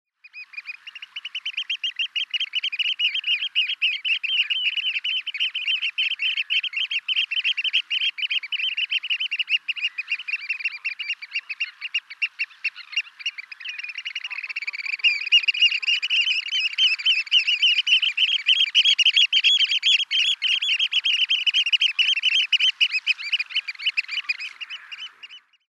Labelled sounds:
Eurasian Oystercatcher (Haematopus ostralegus)
- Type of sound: song
- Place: Nummer Een, Zeeland, Netherlands
- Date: 2011-04-16